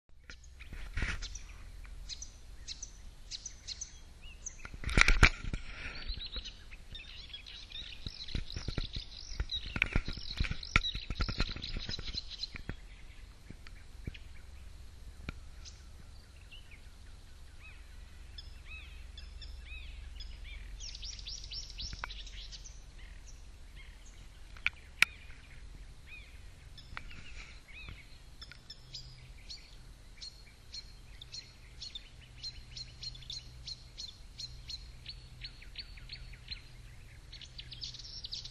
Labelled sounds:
Marsh Warbler (Acrocephalus palustris)
- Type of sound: song
- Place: Arraye-et-Han, Meurthe-et-Moselle, Grand Est, France
- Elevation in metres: 190
- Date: 2015-05-20 00:30